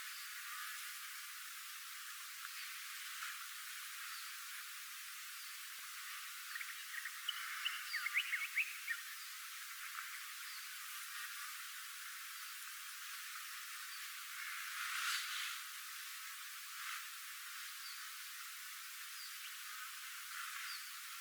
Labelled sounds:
Curve-billed Thrasher (Toxostoma curvirostre)
- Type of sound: song